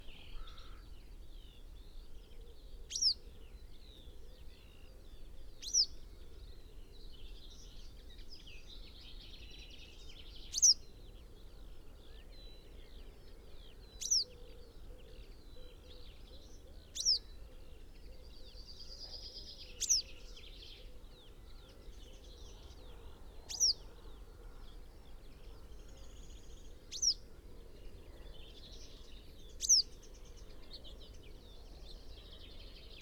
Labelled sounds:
Western Yellow Wagtail (Motacilla flava)
- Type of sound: call, flight call
- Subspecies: flavissima
- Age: adult
- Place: Ryedale District, (near Helperthorpe), North Yorkshire, England, United Kingdom
- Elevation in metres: 80
- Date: 2020-06-22 08:31